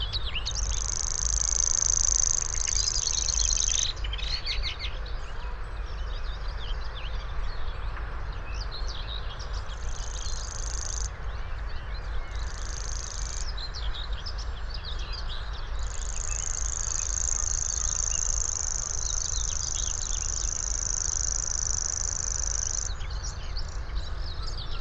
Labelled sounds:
Common Grasshopper Warbler (Locustella naevia)
- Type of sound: song
- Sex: male
- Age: adult
- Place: Oldington, Kidderminster, Worcestershire, England, United Kingdom
- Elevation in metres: 40
- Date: 2023-04-29 08:30
- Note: Bird sang breifly low down from a clump of brier